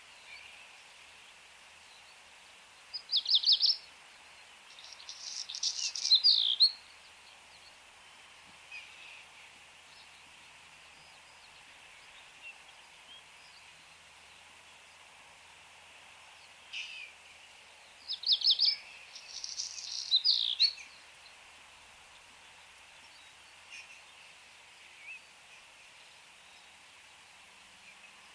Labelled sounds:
Black Redstart (Phoenicurus ochruros)
- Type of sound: song